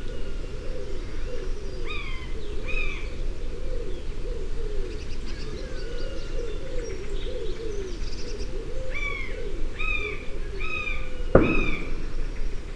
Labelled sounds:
Common Buzzard (Buteo buteo)
- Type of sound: call